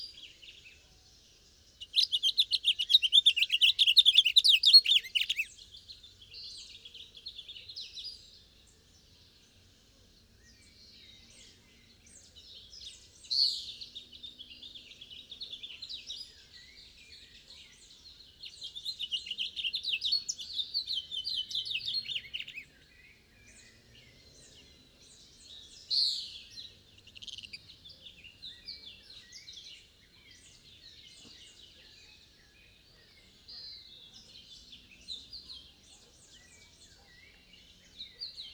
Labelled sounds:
House Finch (Haemorhous mexicanus)
- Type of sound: duet, song
- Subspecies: roseipectus
- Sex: male
- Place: San Pablo Etla, Oaxaca, Mexico
- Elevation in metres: 1700
- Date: 2021-06-04 07:30